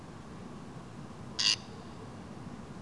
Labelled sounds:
Corn Crake (Crex crex)
- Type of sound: nocturnal flight call
- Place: Marki, powiat wołomiński, mazowieckie, Poland
- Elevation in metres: 80
- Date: 2022-05-15 01:00